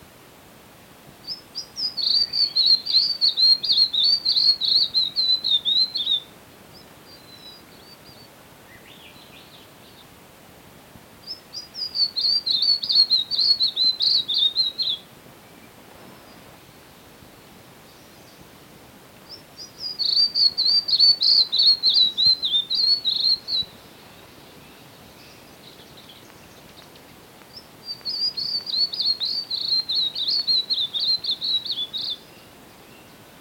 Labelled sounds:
Turquoise Flycatcher (Eumyias panayensis)
- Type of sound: song
- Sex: male
- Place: Luzon; Mt. Polis, Philippines
- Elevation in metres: 1900
- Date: 1985-03-06 07:00
- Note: One male in treetops, on open forest slopes below the pass